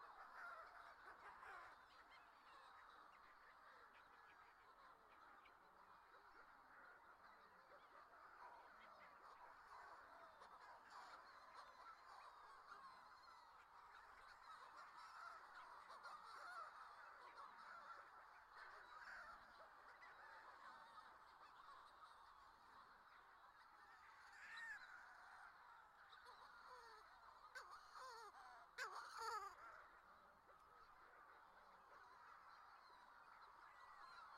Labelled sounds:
Manx Shearwater (Puffinus puffinus)